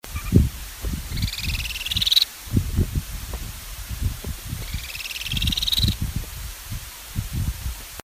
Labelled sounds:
Cordilleran Canastero (Asthenes modesta)
- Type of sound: song
- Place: Laguna LA4, Meseta Buenos Aires, Santa Cruz, Argentina
- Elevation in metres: 1400
- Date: 2017-02-02 08:30
- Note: Typical song from a bird about 20ft away. Amplified and high pass filter with Audacity